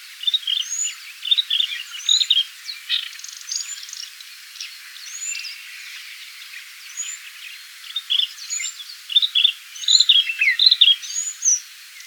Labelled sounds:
Long-billed Crombec (Sylvietta rufescens)
- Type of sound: call
- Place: City of Matlosana, Southern DC, North West, South Africa
- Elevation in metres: 1500
- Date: 2020-03-25 06:00
- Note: Calling from rocky hillside